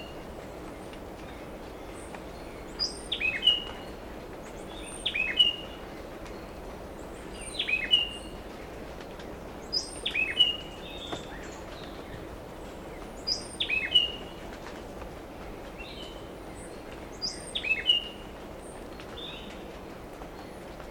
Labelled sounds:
Grey-breasted Wood Wren (Henicorhina leucophrys)